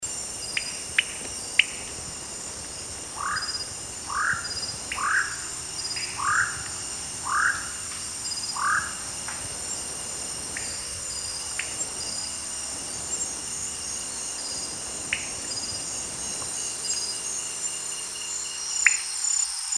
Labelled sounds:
Blackish Nightjar (Nyctipolus nigrescens)
- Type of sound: call
- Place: Estrada do Portão, Parque Nacional do Viruá, Caracaraí, Roraima, Brazil
- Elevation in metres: 90
- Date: 2010-12-09 18:30